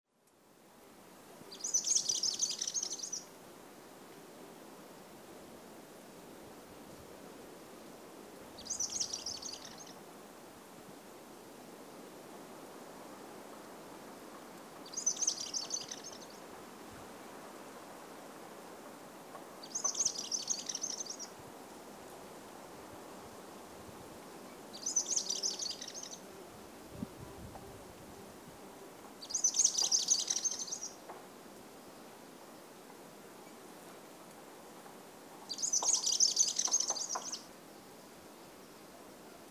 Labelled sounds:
Black Flowerpiercer (Diglossa humeralis)
- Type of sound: song
- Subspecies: aterrima
- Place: Lagunas de Manú, Saraguro, Loja, Ecuador
- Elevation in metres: 3400
- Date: 2013-11-04 16:00